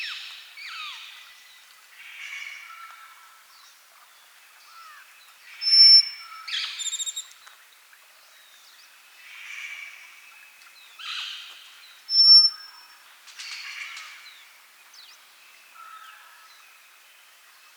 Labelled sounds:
Malabar Whistling Thrush (Myophonus horsfieldii)
- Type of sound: call